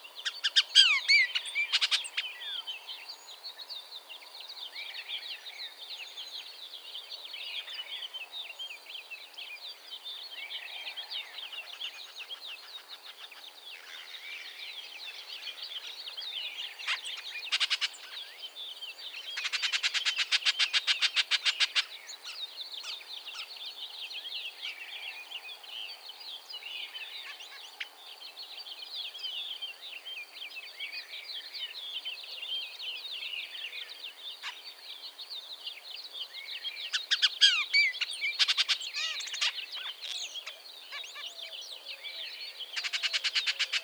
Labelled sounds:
Bullock's Oriole (Icterus bullockii)